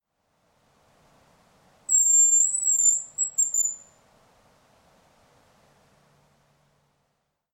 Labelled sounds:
Hazel Grouse (Tetrastes bonasia)
- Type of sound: song
- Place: Stor-Bränntjärnmyran, Vindeln Municipality, Västerbottens län, Sweden
- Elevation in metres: 220
- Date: 2020-10-20 06:00